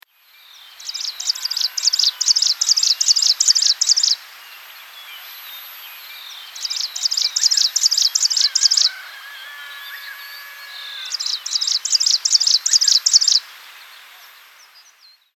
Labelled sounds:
Himalayan Prinia (Prinia crinigera)
- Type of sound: song
- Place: Tongsa, Bhutan
- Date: 1997-04-16